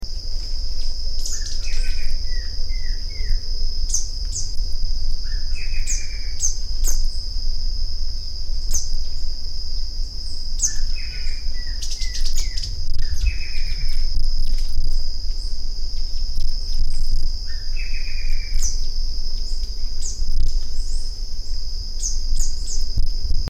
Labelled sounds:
Ornate Stipplethroat (Epinecrophylla ornata)
- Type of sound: call
- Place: Wildsumaco, 5km NW Guagua Sumaco, Napo, Ecuador
- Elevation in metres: 1300
- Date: 2008-05-23 15:10